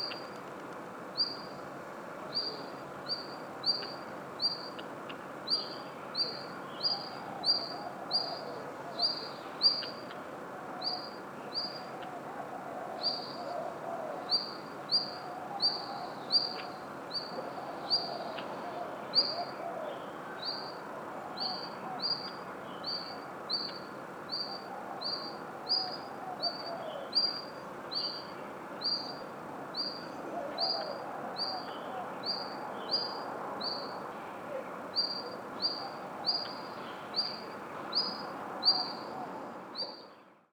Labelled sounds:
Red-flanked Bluetail (Tarsiger cyanurus)
- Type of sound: call